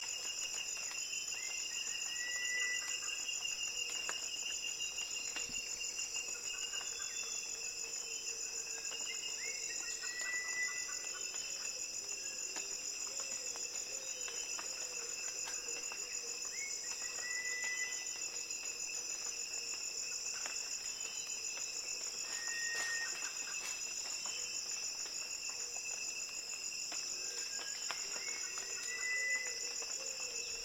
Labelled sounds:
Brown Illadopsis (Illadopsis fulvescens)
- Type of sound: song
- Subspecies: gularis
- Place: Parc National de la Forêt de Taï, Ivory Coast
- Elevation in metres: 130
- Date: 2017-01-16 08:00
- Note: Same birds as XC353572. Dew drops